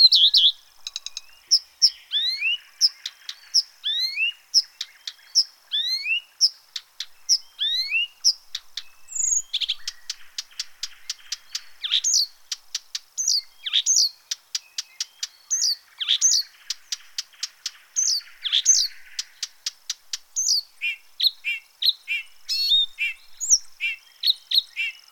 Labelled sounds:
Blyth's Reed Warbler (Acrocephalus dumetorum)